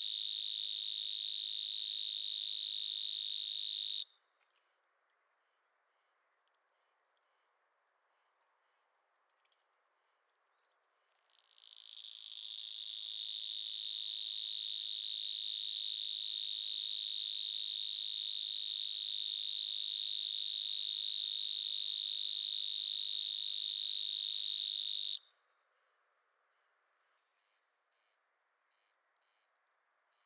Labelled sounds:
Savi's Warbler (Locustella luscinioides)
- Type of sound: song